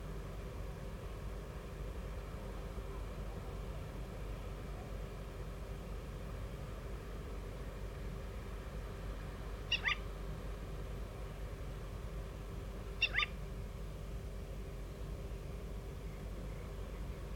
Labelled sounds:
Gull-billed Tern (Gelochelidon nilotica)
- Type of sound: nocturnal flight call
- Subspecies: nilotica
- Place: Devesa de L'Albufera, Valencia, Spain
- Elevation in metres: 0
- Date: 2023-07-05 04:30
- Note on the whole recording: filtering to reduce noise